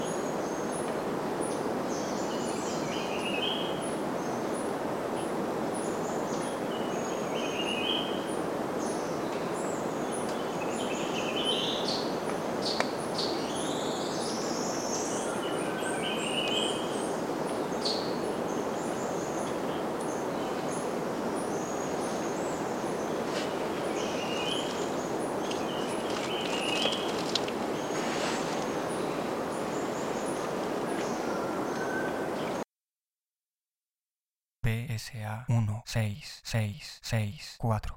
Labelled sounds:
Russet-crowned Warbler (Myiothlypis coronata)
- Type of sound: song
- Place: Huila, San Agustín, Reserva Los Yalcones, Cerca a la casa de la Reserva, Colombia
- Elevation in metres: 2500
- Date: 2004-08-18